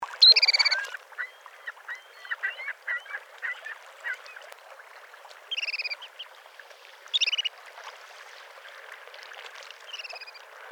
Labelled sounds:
Western Sandpiper (Calidris mauri)
- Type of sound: call
- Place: Salton Sea, Imperial County, California, United States
- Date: 2009-01-03 13:00
- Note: calls from flushing birds